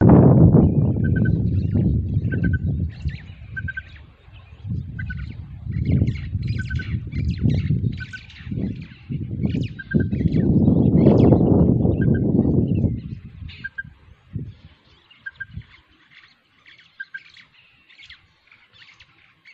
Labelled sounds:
Red-fronted Tinkerbird (Pogoniulus pusillus)
- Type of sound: call
- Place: Mandegee farm, oloitoktok, Kenya
- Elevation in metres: 1500
- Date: 2022-06-22 15:38